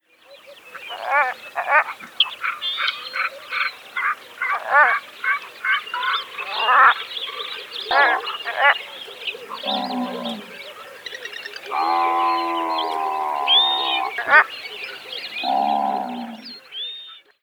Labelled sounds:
Glossy Ibis (Plegadis falcinellus)
- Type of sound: call
- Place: JB Marks Local Municipality, Southern DC, North West, South Africa
- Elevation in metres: 1400
- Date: 2019-09-14 07:00
- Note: Birds were were foraging in shallow dam. Also cattle noises